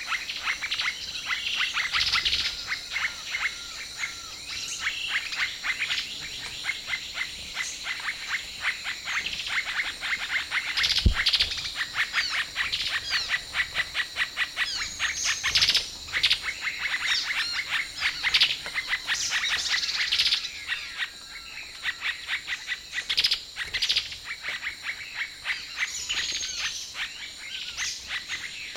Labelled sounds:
Cinereous Antshrike (Thamnomanes caesius)